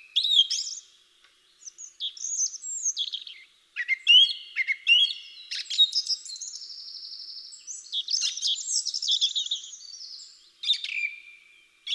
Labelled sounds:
Song Thrush (Turdus philomelos)
- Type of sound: song